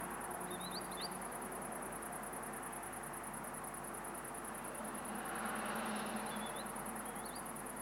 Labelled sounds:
Green Sandpiper (Tringa ochropus)
- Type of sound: nocturnal flight call
- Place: Gmina Pabianice (near Pabianice), Powiat pabianicki, Łódzkie, Poland
- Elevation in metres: 190
- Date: 2022-07-18 22:51